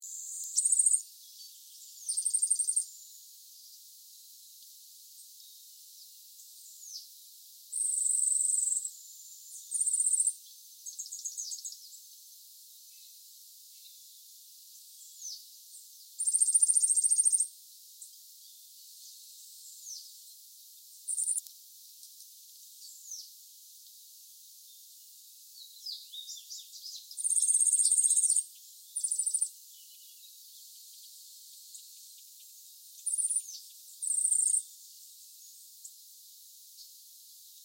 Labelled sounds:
Yellow-faced Grassquit (Tiaris olivaceus)
- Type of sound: song
- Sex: male
- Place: Reserva Natural La Montaña del Ocaso, Quimbaya, Quindío, Colombia
- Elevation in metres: 1000
- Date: 2010-04-25 09:30
- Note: Ref: OCA117